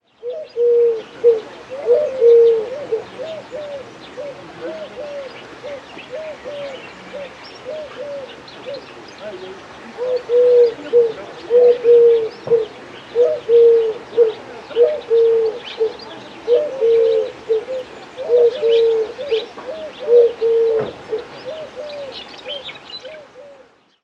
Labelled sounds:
Eurasian Collared Dove (Streptopelia decaocto)
- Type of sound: song
- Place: Taroudant, Morocco
- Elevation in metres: 240
- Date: 2017-03-10 07:00